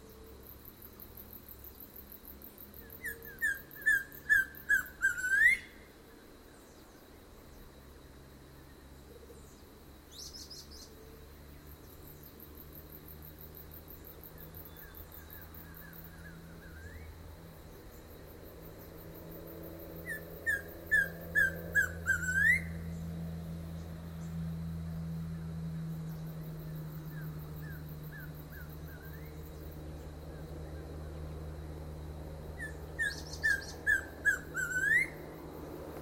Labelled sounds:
Watkins's Antpitta (Grallaria watkinsi)
- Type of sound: song